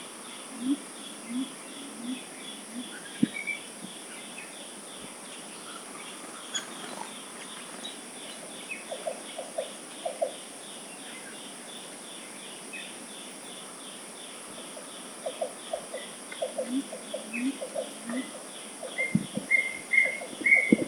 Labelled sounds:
Dark-backed Imperial Pigeon (Ducula lacernulata)
- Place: Wajak, Malang, Jawa Timur, Indonesia
- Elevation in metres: 1600
- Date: 2020-09-08 10:30
- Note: Amplified 48.165, low pass filter at 2000 hz 6 DB rolloff